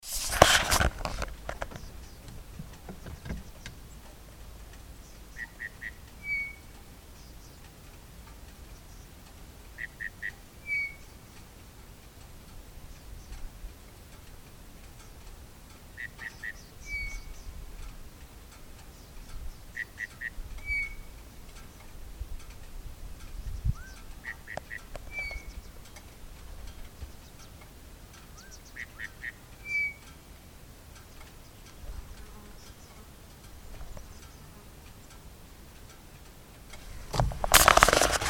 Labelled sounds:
Bokmakierie (Telophorus zeylonus)
- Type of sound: song
- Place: Voelvlei, Gouritz mond, S. Cape, South Africa
- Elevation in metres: 74
- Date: 2011-05-22